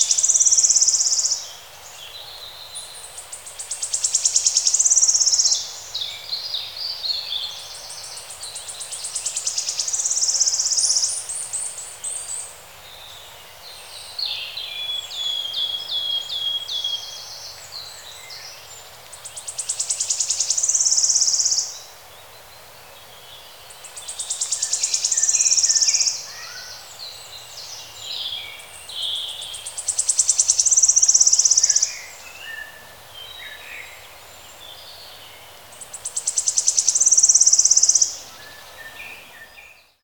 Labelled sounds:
Wood Warbler (Phylloscopus sibilatrix)
- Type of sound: song